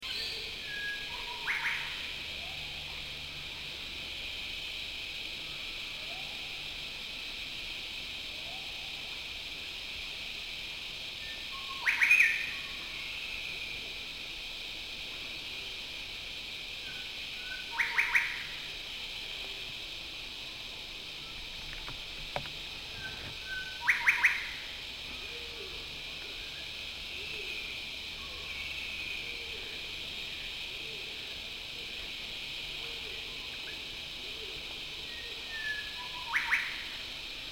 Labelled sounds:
Rufous Shrikethrush (Colluricincla rufogaster)
- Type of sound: song
- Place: Upper Duroby, Tweed Shire Council, New South Wales, Australia
- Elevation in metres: 140
- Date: 2021-01-26 09:00